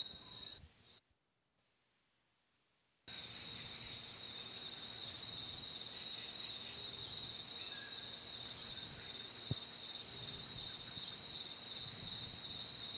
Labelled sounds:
White-tipped Sicklebill (Eutoxeres aquila)